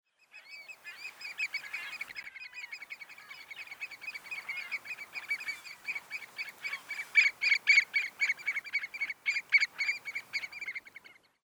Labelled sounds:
American Oystercatcher (Haematopus palliatus)
- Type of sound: call
- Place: Rio Yali, Chile
- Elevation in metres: 00
- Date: 2007-09-15 15:00